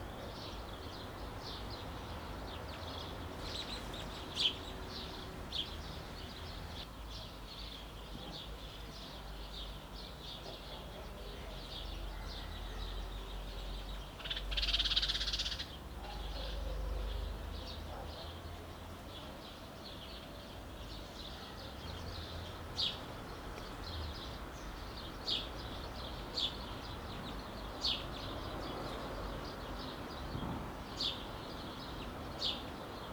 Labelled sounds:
House Sparrow (Passer domesticus)